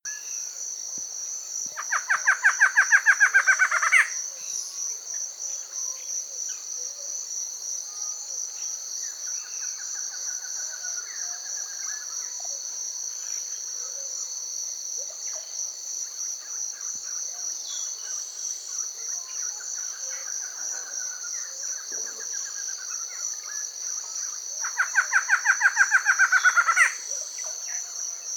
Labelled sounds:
Barred Antshrike (Thamnophilus doliatus)
- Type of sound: song
- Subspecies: radiatus
- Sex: male
- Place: Reserva Natural Palmarí, Rio Javarí, AM, Brazil
- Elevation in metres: 80
- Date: 2018-08-21 15:30